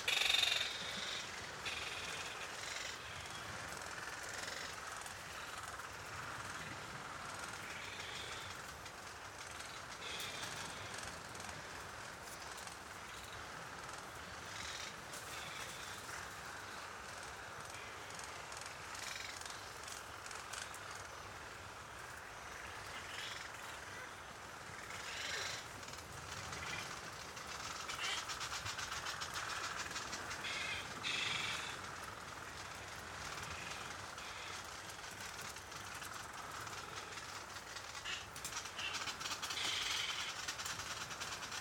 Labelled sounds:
Black Noddy (Anous minutus)
- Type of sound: call